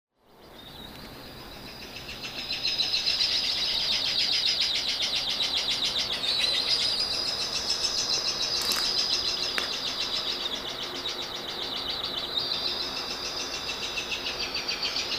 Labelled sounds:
Yellow-crowned Night Heron (Nyctanassa violacea)
- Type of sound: begging call, call, flight call
- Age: juvenile
- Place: Imperial Beach Sports Park, San Diego County, California, United States
- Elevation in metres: 10
- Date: 2019-07-07 07:24
- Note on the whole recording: begging juveniles in tree, single-noted calls from either of an adult or an immature bird that flew by together